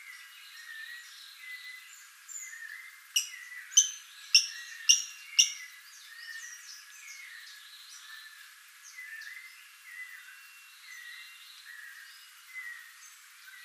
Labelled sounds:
Brown-breasted Bamboo Tyrant (Hemitriccus obsoletus)
- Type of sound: call
- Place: Itatiaia National Park - Agulhas Negras road, Brazil
- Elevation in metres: 1900
- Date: 2015-10-07 14:45